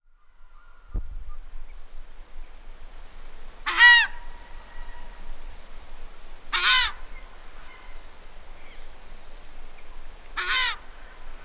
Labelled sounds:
Southern Screamer (Chauna torquata)
- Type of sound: song
- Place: Xaraes, Brazil
- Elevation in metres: 100